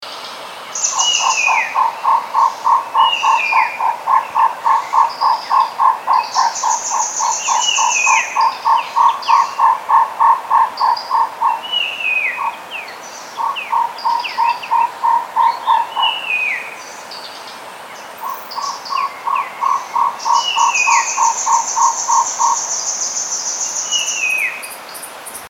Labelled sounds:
Jungle Owlet (Glaucidium radiatum)
- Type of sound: song
- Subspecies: radiatum
- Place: Nilgala Forest, Uva Province, Sri Lanka
- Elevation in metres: 260
- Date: 2014-12-21